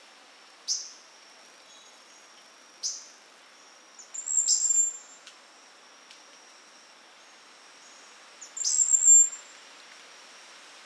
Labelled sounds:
Sulawesi Bush Warbler (Locustella castanea)